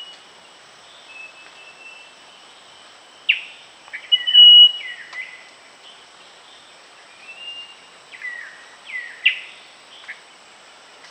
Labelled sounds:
Blackcap Illadopsis (Illadopsis cleaveri)
- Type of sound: song